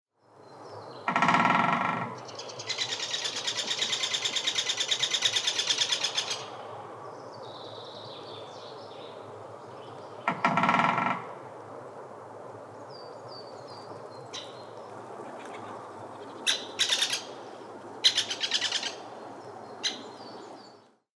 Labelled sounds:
Great Spotted Woodpecker (Dendrocopos major)
- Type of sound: call
- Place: Båtfors, Uppland, Sweden
- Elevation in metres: 50
- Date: 2012-03-24 06:50
- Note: Focal bird same as on XC98145